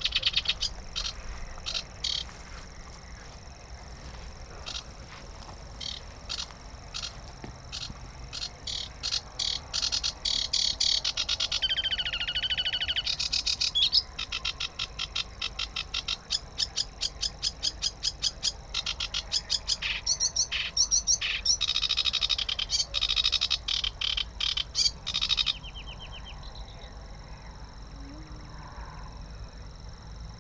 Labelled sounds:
Sedge Warbler (Acrocephalus schoenobaenus)
- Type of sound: song